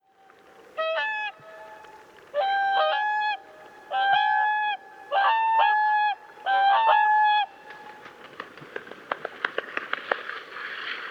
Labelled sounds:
Whooper Swan (Cygnus cygnus)
- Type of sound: call
- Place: Tullgarn, Hölö, Södermanland, Sweden
- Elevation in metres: 0
- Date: 2021-01-17 10:00
- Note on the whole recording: Recorded: General observations: A sea-bay with islets and skerries. Seven swans resting on the water and making short movements while flapping with wings. Partly clear skies. Light snow cover. Ice along the shore, open water in the bay. Temperature: - 2°C/28.4°F. Northerly wind, light breeze. Other distinguishable species: Sound classification and rendering: NatureGuides, 2020, Birds of Western Palearctic, AppStore; Svensson, Mullarney and Zetterström, 2009, Collins Bird Guide, Second Edition, HarperCollinsPublishers. Recording equipment: Dodotronic Hi-sound Stereo AOL Parabolic Microphone, Olympus LS-P4 Recorder